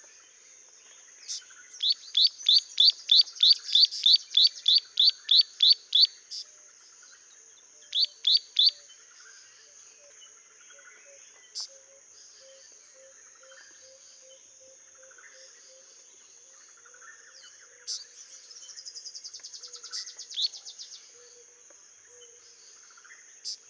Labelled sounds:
Tawny-flanked Prinia (Prinia subflava)
- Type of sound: song